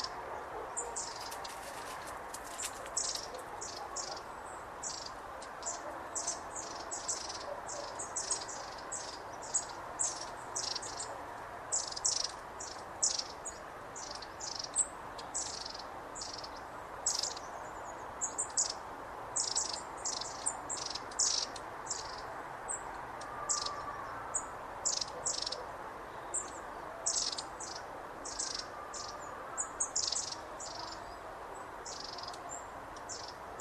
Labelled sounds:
Long-tailed Tit (Aegithalos caudatus)